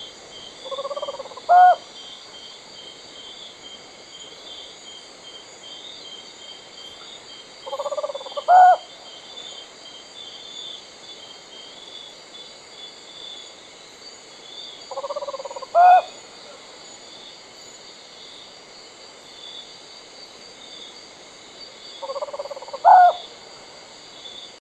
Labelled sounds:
Tropical Screech Owl (Megascops choliba)
- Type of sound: song